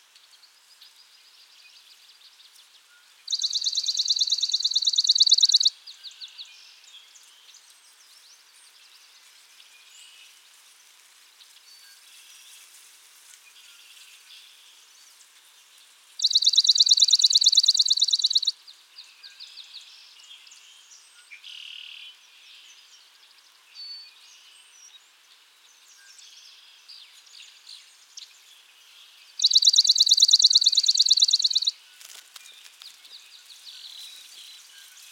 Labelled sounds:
Swamp Sparrow (Melospiza georgiana)
- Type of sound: song